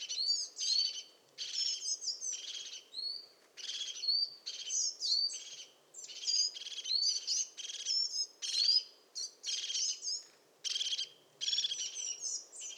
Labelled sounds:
European Crested Tit (Lophophanes cristatus)
- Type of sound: alarm call